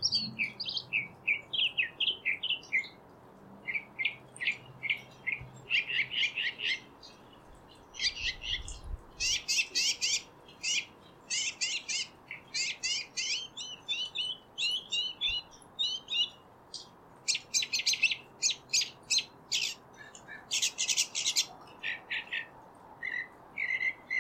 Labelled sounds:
Northern Mockingbird (Mimus polyglottos)
- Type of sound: song